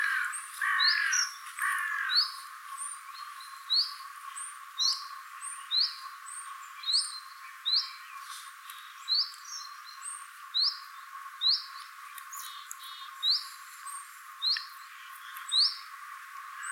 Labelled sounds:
Common Chiffchaff (Phylloscopus collybita)
- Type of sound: call
- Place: Bobingen / Schwettinger -in Bayern, Germany
- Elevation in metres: 516
- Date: 2018-09-28